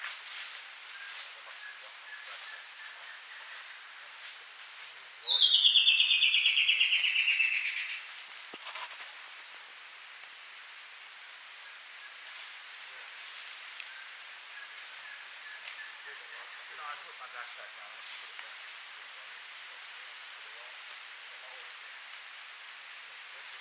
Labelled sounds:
White-bellied Antbird (Myrmeciza longipes)
- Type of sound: song